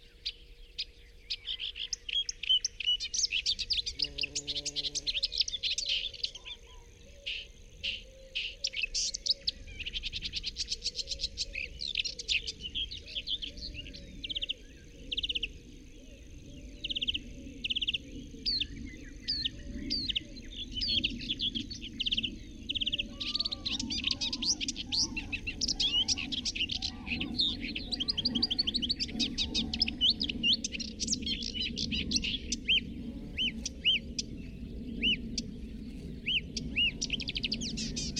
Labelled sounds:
Marsh Warbler (Acrocephalus palustris)
- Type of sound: song